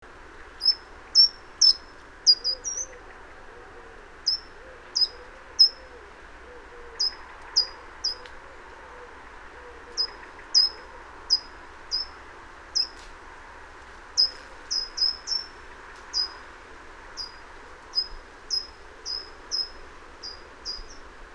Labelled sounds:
Short-toed Treecreeper (Certhia brachydactyla)
- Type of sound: call
- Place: Nozières, Cher, Centre, France
- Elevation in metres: 150
- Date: 2013-08-26 17:00